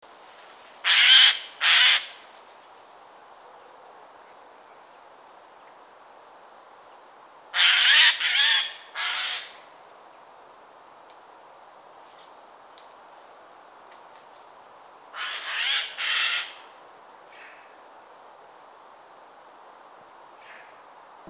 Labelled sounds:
Eurasian Jay (Garrulus glandarius)
- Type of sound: alarm call
- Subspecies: rufitergum
- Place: Send, Surrey, England, United Kingdom
- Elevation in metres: 10